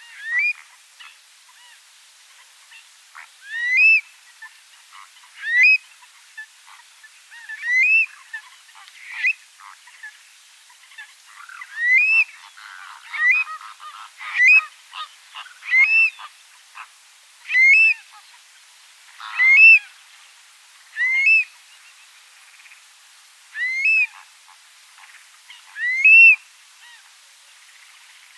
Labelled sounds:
Eurasian Stone-curlew (Burhinus oedicnemus)